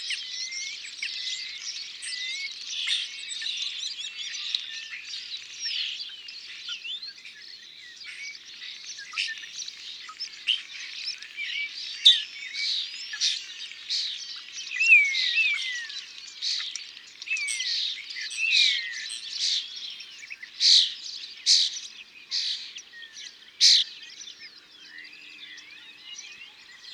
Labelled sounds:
Spotless Starling (Sturnus unicolor)